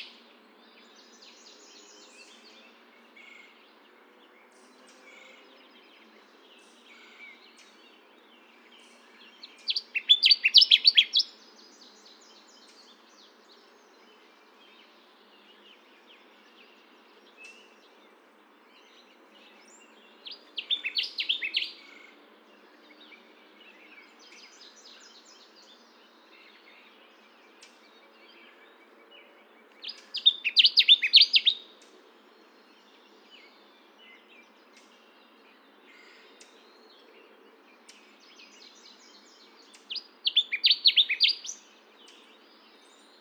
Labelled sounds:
Connecticut Warbler (Oporornis agilis)
- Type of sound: song